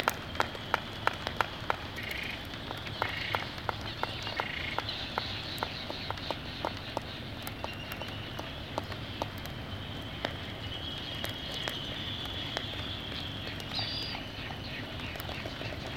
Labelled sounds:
Laysan Albatross (Phoebastria immutabilis)